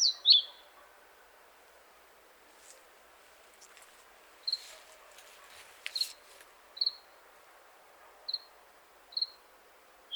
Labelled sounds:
Bluethroat (Luscinia svecica)
- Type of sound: song